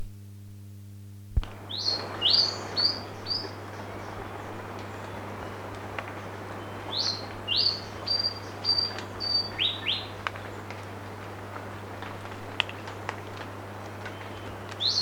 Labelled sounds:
White-rimmed Brushfinch (Atlapetes leucopis)
- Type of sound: song
- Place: Guacamayos Ridge (2100 m asl), Ecuador
- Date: 2002-09-30 06:20
- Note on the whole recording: Perch height ? m. Distance to mike: 20 m. Response to playback. Bird approached on playback. series of songs before and afterplayback. Habitat: Montane forest (>1000 m asl), Ridge-top. Ref: EC03B392